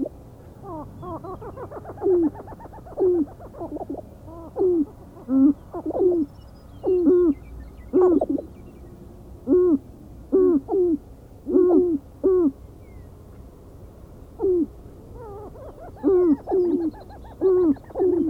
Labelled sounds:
Sharp-tailed Grouse (Tympanuchus phasianellus)